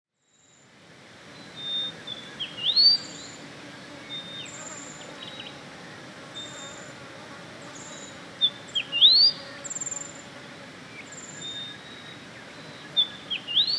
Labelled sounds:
Southern Scrub Robin (Drymodes brunneopygia)
- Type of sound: song
- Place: Nombinnie Nature Reserve, New South Wales, Australia
- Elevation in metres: 160
- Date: 2021-10-05 08:30